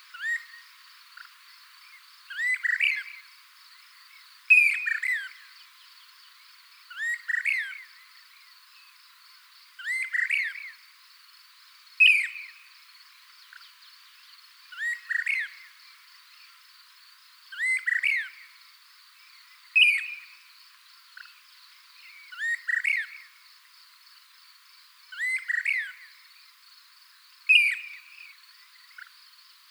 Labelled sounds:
Brown-crested Flycatcher (Myiarchus tyrannulus)
- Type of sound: dawn song